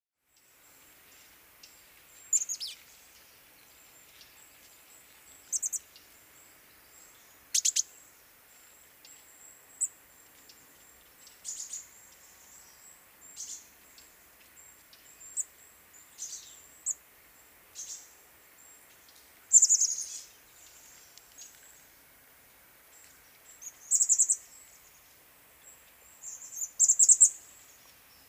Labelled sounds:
Chestnut-backed Chickadee (Poecile rufescens)
- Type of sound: call
- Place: Patrick Point State Park, Humboldt County, California, United States
- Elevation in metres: 100
- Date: 2017-01-28 10:24
- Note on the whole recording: a few birds